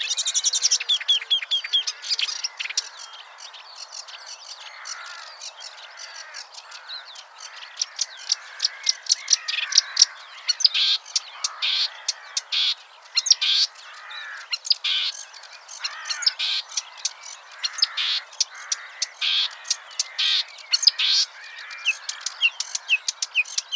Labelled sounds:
Marsh Warbler (Acrocephalus palustris)
- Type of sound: song